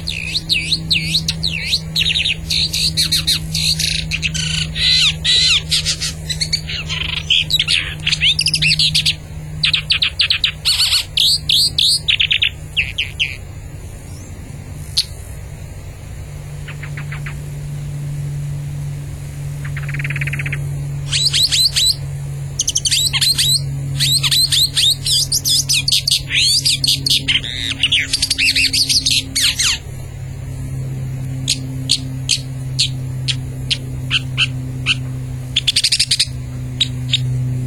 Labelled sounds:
White-banded Mockingbird (Mimus triurus)
- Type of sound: song